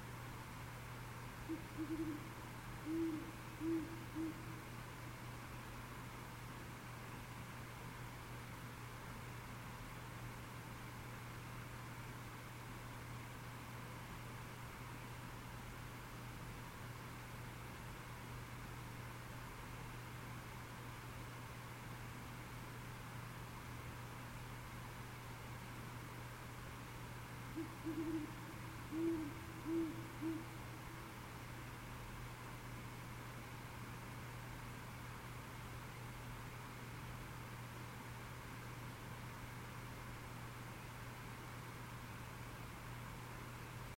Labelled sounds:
Great Horned Owl (Bubo virginianus)
- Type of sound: call